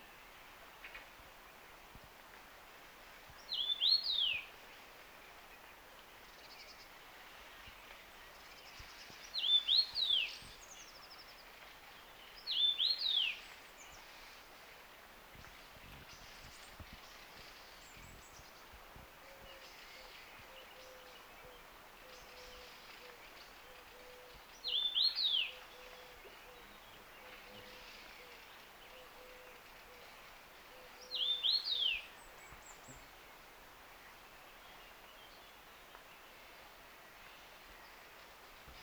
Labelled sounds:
Common Rosefinch (Carpodacus erythrinus)
- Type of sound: song